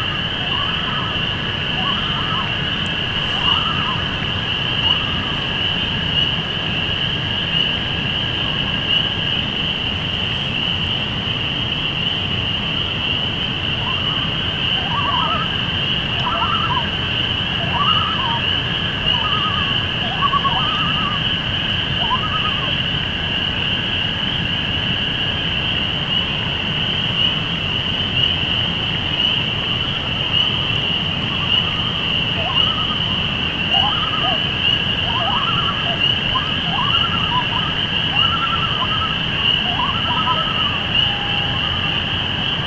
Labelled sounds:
Common Loon (Gavia immer)
- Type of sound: call